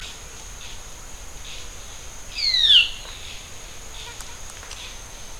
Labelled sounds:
Crimson-hooded Manakin (Pipra aureola)
- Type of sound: song
- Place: Finca Vuelta Larga, Sucre, Venezuela
- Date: 2003-07-28 16:00
- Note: ID certainty 100%. (Archiv. tape 172 side B track 38 seq. A)